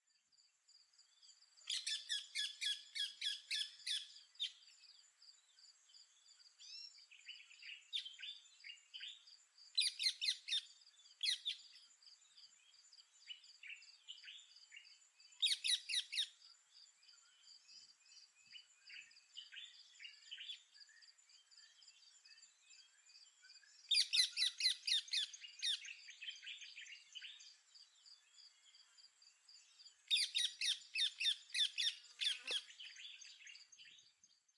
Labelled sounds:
Rose-ringed Parakeet (Psittacula krameri)
- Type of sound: song
- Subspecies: krameri
- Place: Ngalou, Palmarin, Fatick, Senegal
- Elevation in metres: 10
- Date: 2016-08-20 08:00